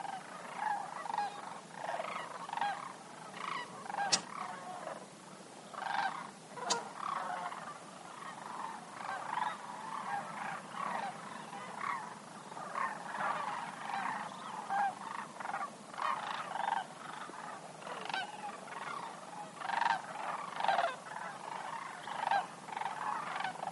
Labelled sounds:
Sandhill Crane (Antigone canadensis)
- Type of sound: call